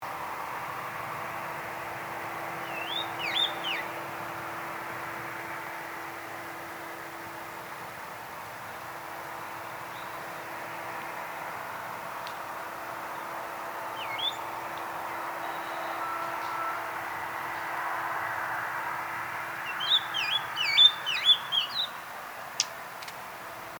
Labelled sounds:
Chiguanco Thrush (Turdus chiguanco)
- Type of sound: song
- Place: Camarones, Florentino Ameghino, Chubut, Argentina
- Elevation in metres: 10
- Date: 2018-02-05 05:30
- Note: From some large conifers about 30ft away. Call at the very end is a Grey-hooded Sierra Finch I think